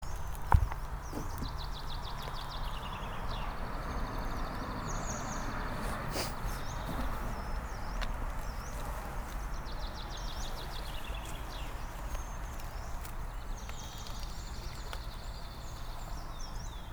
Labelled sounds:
Common Chaffinch (Fringilla coelebs)
- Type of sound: song
- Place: Noyabrsk, Gorod Noyabr'sk, Yamalo-Nenetskiy, Russian Federation
- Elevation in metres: 100
- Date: 2018-06-07 04:30